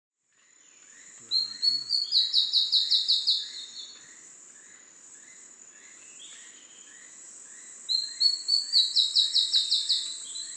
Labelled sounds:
Dull-mantled Antbird (Sipia laemosticta)